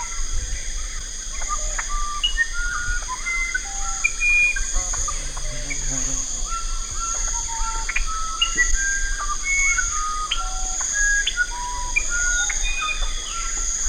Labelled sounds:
Musician Wren (Cyphorhinus arada)
- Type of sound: song